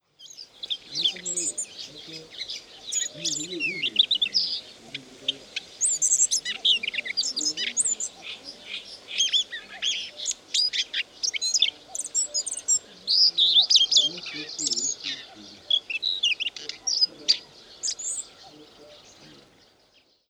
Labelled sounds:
Asian Brown Flycatcher (Muscicapa dauurica)
- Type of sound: song
- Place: Muraviovka Park, Russian Federation
- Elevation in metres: 120
- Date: 2016-05-28 12:20